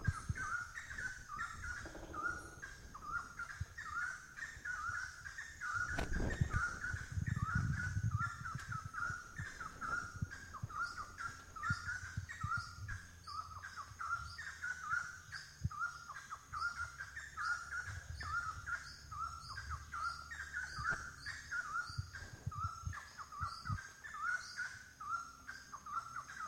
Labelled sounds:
Brown Wood Rail (Aramides wolfi)